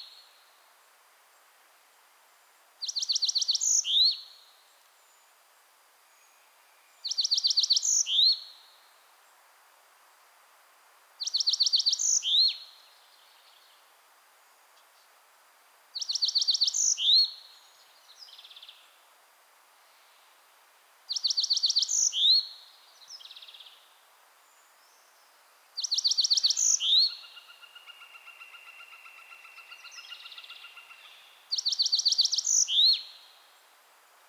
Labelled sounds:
Yellow-eyed Junco (Junco phaeonotus)
- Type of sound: song